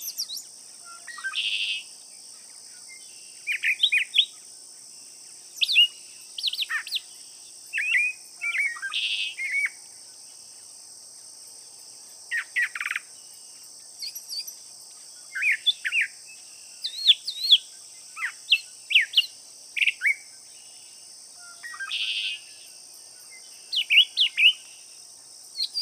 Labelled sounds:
Brown Thrasher (Toxostoma rufum)
- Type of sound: song